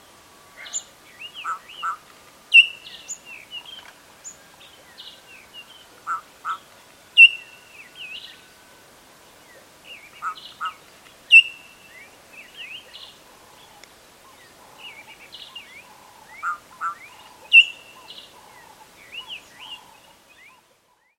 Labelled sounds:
Bokmakierie (Telophorus zeylonus)
- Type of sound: song
- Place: Rietvlei nr 2, Montagu, Western Cape, South Africa
- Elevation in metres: 440
- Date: 2017-09-23 07:19
- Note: bokbok-chik song phrase